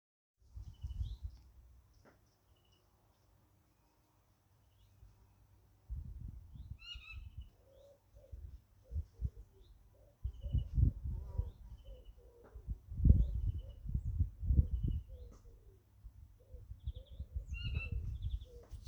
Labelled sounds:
Eurasian Golden Oriole (Oriolus oriolus)
- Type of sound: call
- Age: juvenile
- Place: Garden, Poland
- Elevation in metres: 128
- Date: 2022-07-28 17:00
- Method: in the hand
- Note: Bird was in a garden in the village. There is a forest and a meadow near